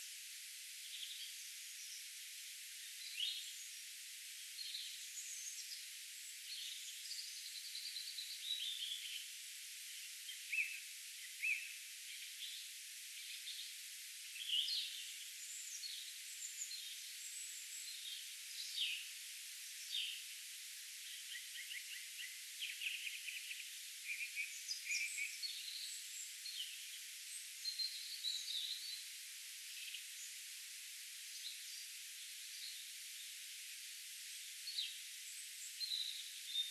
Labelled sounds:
European Robin (Erithacus rubecula)
- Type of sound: song